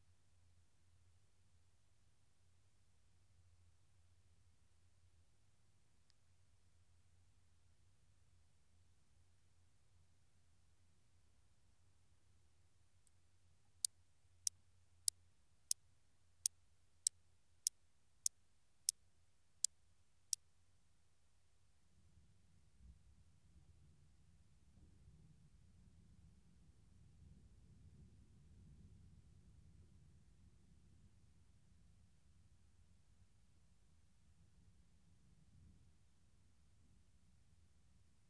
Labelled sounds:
Large Marsh Grasshopper (Stethophyma grossum)